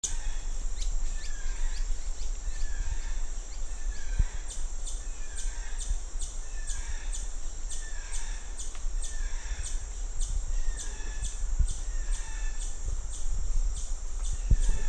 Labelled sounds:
Long-tailed Hermit (Phaethornis superciliosus)
- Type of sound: call
- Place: Presidente Figueiredo, Amazonas, Brazil
- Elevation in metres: 40
- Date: 2010-09-30 09:00